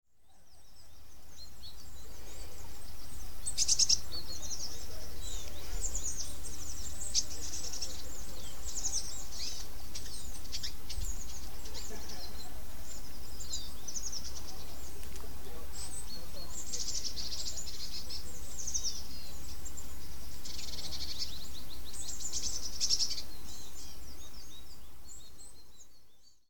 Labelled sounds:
Eurasian Blue Tit (Cyanistes caeruleus)
- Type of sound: call
- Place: Porkkalanniemi, Kirkkonummi, Uusimaa, Finland
- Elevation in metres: 10
- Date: 2014-09-14 12:43